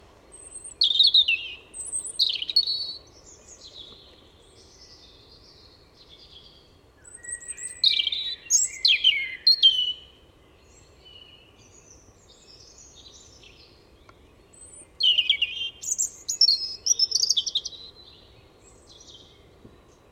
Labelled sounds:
European Robin (Erithacus rubecula)
- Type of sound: song
- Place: Carolles, Manche, Normandie, France
- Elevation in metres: 60
- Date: 2021-04-15 12:00